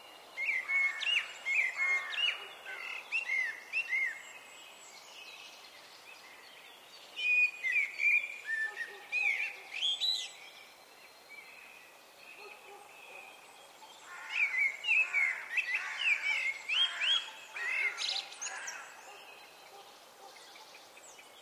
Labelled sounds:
Common Blackbird (Turdus merula)
- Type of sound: song